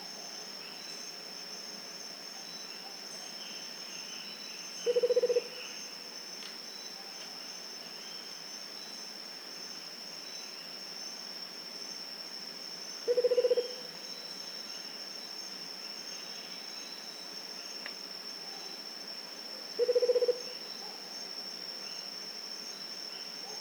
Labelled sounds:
Rufous-capped Motmot (Baryphthengus ruficapillus)